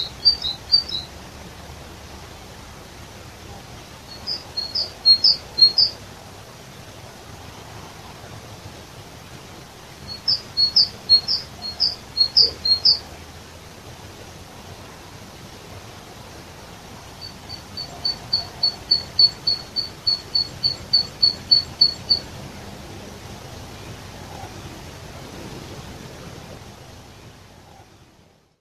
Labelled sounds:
Great Tit (Parus major)
- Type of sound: song